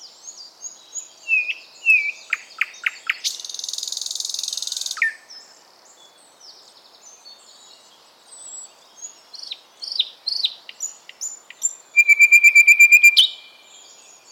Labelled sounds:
Thrush Nightingale (Luscinia luscinia)
- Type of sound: song